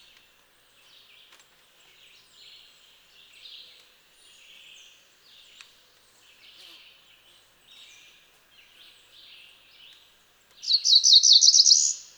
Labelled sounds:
Cerulean Warbler (Setophaga cerulea)
- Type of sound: song